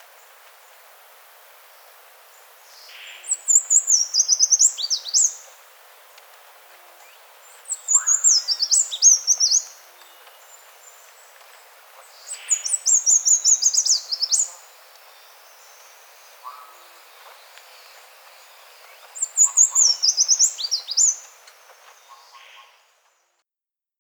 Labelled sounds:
Choco Vireo (Vireo masteri)
- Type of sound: song